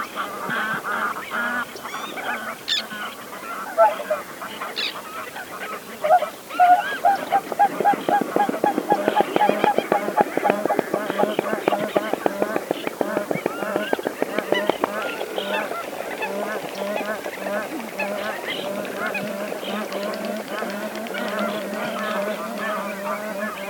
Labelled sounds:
Whooper Swan (Cygnus cygnus)